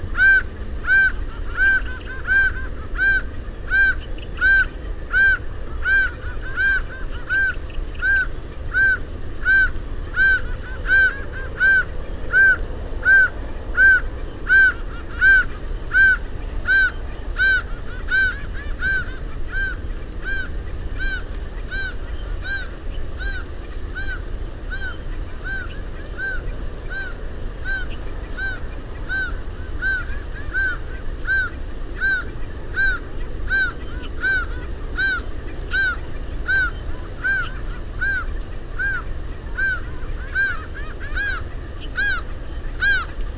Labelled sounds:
Laughing Falcon (Herpetotheres cachinnans)
- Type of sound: song
- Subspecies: cachinnans
- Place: Minatitlán, Minatitlán, Veracruz, Mexico
- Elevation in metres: 30
- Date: 2019-02-07 19:30
- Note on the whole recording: wildtronics mono amplified Tascam Dr05 two birds singing and responding